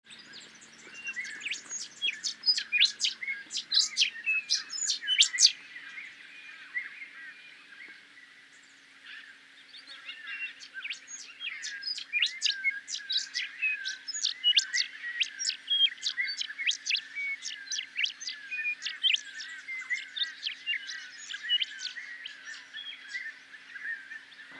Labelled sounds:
Rufous Songlark (Cincloramphus mathewsi)
- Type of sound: Song
- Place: Inglewood Qld, Australia
- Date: 2011-12-29 11:22